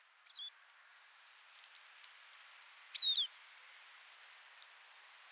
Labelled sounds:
Eurasian Siskin (Spinus spinus)
- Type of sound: flight call
- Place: Oberhauser Weiher, near Dettenschwang, Landsberg am Lech, Oberbayern, Bayern, Germany
- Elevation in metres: 700
- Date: 2021-01-18 11:05
- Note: one Siskin alone flying overhead